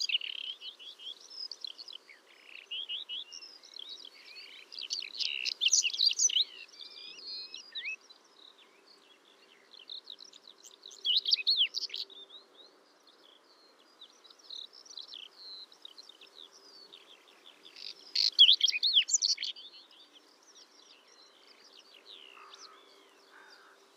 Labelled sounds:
Whinchat (Saxicola rubetra)
- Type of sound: song